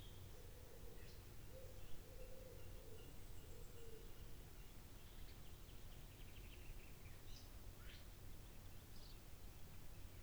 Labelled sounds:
Common Wood Pigeon (Columba palumbus)
- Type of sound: song